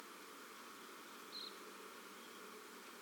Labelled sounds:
Curlew Sandpiper (Calidris ferruginea)
- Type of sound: nocturnal flight call
- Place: Coulaines, Sarthe, Pays de la Loire, France
- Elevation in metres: 50
- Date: 2021-08-13 04:30